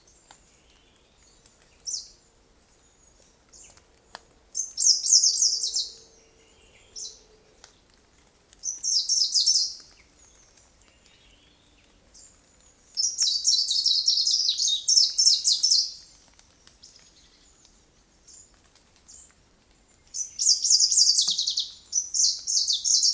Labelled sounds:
Greenish Warbler (Phylloscopus trochiloides)
- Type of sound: song